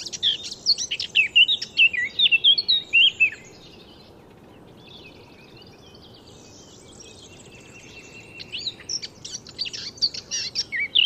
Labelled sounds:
Eurasian Blackcap (Sylvia atricapilla)
- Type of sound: song